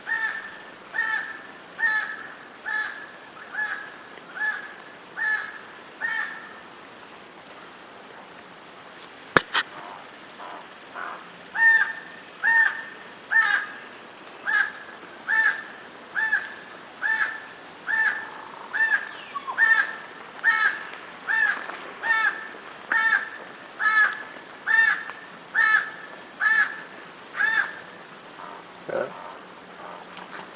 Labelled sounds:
Chestnut-tipped Toucanet (Aulacorhynchus derbianus)
- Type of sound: song
- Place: Wildsumaco, 5km NW Guagua Sumaco, Napo, Ecuador
- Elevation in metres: 1400
- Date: 2013-03-07 10:20